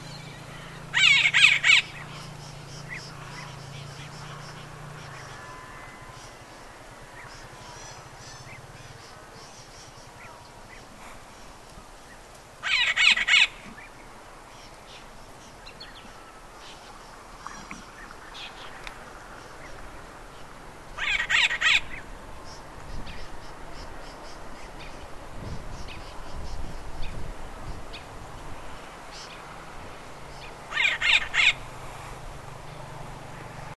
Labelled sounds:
Black-lored Babbler (Turdoides sharpei)
- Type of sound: call